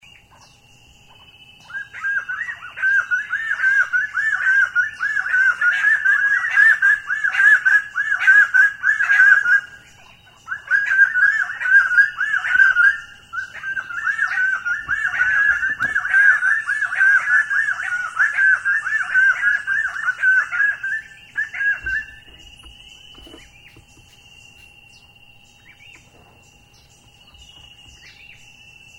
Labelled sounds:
Black-fronted Wood Quail (Odontophorus atrifrons)
- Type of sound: song
- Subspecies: atrifrons
- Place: RNA El Dorado, Sierra de Santa Marta, Magdalena, Colombia
- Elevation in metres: 2000
- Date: 2013-05-21 10:00
- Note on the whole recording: ~8 individuals covey